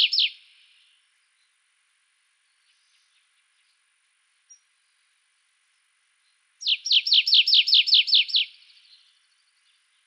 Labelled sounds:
Canyon Towhee (Melozone fusca)
- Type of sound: song